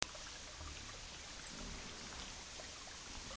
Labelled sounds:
Crowned Woodnymph (Thalurania colombica)
- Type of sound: call
- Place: RNA El Dorado, Sierra de Santa Marta, Magdalena, Colombia
- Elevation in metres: 1800
- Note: Individual perched making this call repeatedly